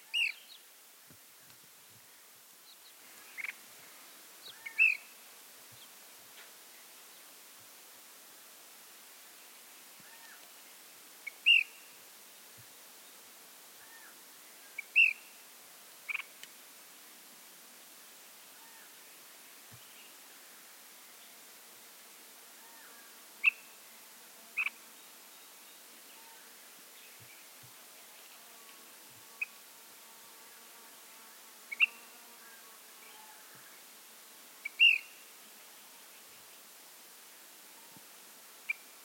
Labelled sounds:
Ash-throated Flycatcher (Myiarchus cinerascens)
- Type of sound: song